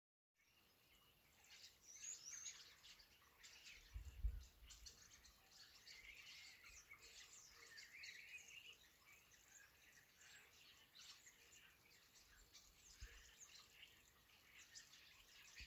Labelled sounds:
Common Starling (Sturnus vulgaris)
- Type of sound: song, subsong
- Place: Casali del Manco, Province of Cosenza, Calabria, Italy
- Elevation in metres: 1300
- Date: 2020-12-15 14:00